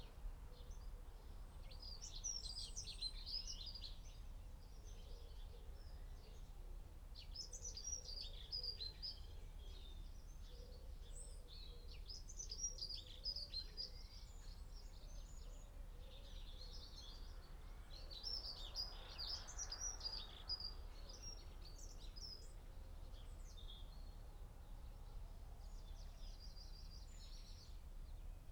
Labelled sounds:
Dunnock (Prunella modularis)
- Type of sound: call, song
- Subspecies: occidentalis
- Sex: male
- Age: adult
- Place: Ryedale District (near Helperthorpe), North Yorkshire, England, United Kingdom
- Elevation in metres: 80
- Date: 2023-02-06 09:08
- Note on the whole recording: Dunnock song ... call ... from an unattended time edited extended recording ... background noise